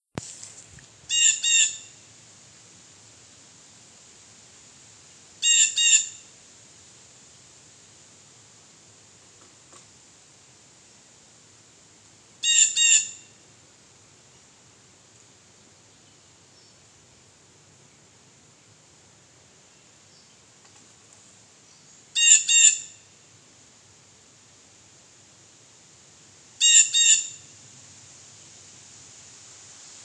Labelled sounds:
Blue Jay (Cyanocitta cristata)
- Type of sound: call
- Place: Millbury, Worcester, Massachusetts, United States
- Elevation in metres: 180
- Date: 2013-06-15 10:45